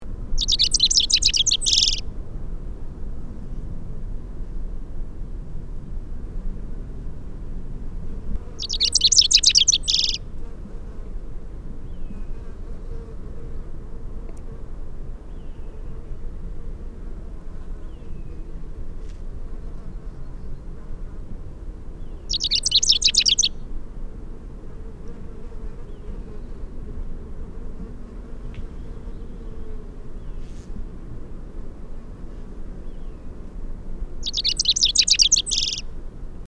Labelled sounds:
Rufous-crowned Sparrow (Aimophila ruficeps)
- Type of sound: song
- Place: Tunnel Drive, Canon City, Fremont Co., Colorado, United States
- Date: 2009-04-20 11:30